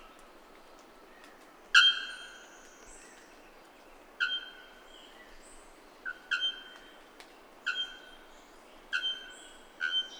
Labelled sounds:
Bare-throated Bellbird (Procnias nudicollis)
- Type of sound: canto